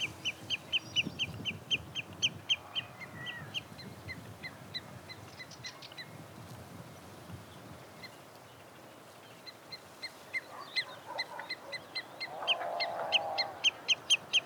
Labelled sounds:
Common Redshank (Tringa totanus)
- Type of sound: call